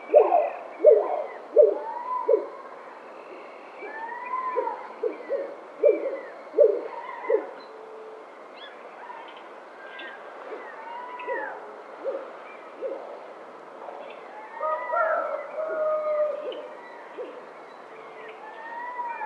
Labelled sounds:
Mottled Owl (Strix virgata)